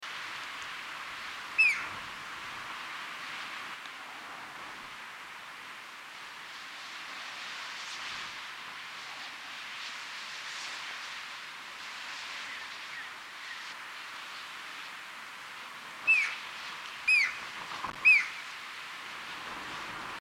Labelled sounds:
Ground Woodpecker (Geocolaptes olivaceus)
- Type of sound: call
- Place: Sani Pass road switchbacks, Maloti-Drakensberg Park (near Mkhomazi Wilderness area), East Griqualand, KwaZulu-Natal, South Africa
- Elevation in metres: 2700
- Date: 2019-11-11 11:09